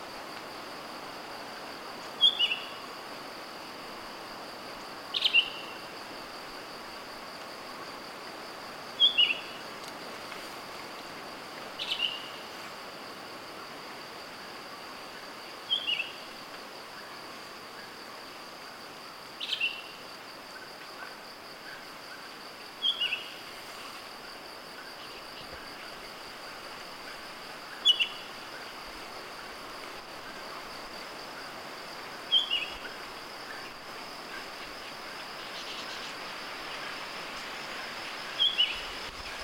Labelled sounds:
Striated Bulbul (Alcurus striatus)
- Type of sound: song